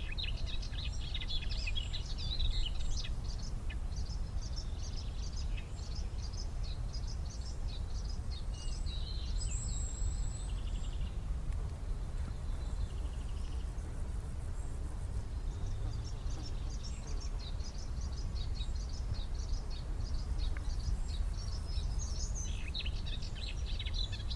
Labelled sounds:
Melodious Warbler (Hippolais polyglotta)
- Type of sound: Various songs types